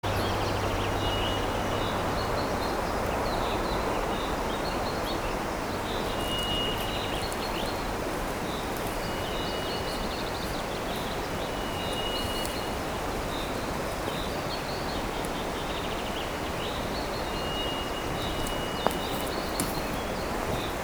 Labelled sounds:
White's Thrush (Zoothera aurea)
- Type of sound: call, song
- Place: Beloretskiy rayon, Respublika Bashkortostan, Russian Federation
- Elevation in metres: 500
- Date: 2016-05-07 06:00